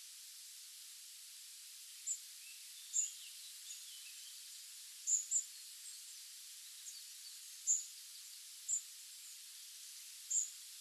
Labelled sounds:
Eurasian Wren (Troglodytes troglodytes)
- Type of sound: begging call